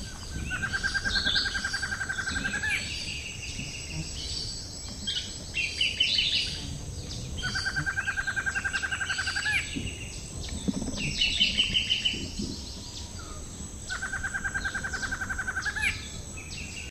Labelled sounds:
Black-crowned Antshrike (Thamnophilus atrinucha)
- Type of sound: song